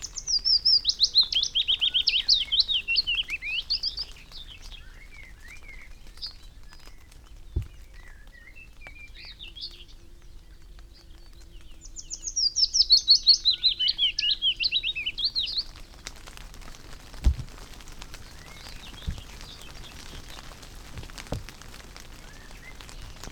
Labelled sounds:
Willow Warbler (Phylloscopus trochilus)
- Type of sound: song